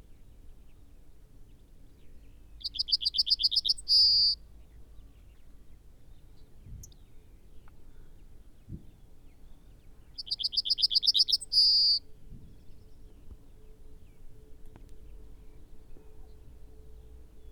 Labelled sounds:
Yellowhammer (Emberiza citrinella)
- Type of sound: song